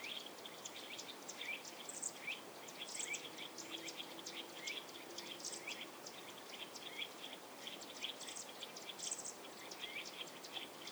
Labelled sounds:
Eurasian Nuthatch (Sitta europaea)
- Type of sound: call